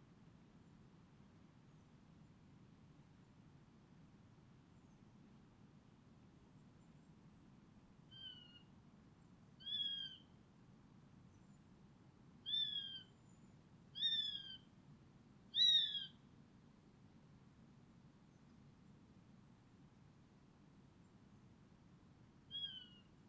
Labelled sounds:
Eurasian Sparrowhawk (Accipiter nisus)
- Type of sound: call